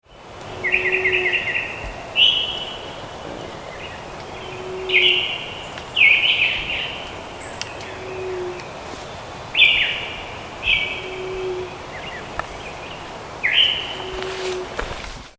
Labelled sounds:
White-faced Quail-Dove (Zentrygon albifacies)
- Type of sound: call, song
- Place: Cusuco National Park, Honduras
- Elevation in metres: 1665
- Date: 2015-07-28 07:00
- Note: Calls at 0:01, 0:04 etc. Turdus infuscatus the main other song